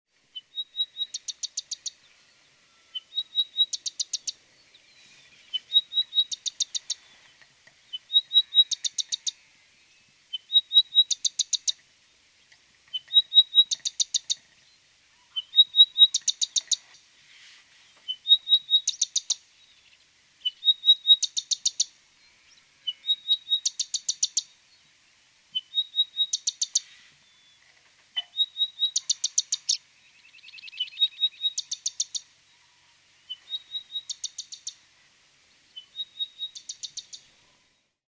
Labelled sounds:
Cloud Cisticola (Cisticola textrix)
- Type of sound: display flight
- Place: Wakkerstroom area, Kwazulu-Natal, South Africa
- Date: 2014-11-06 08:00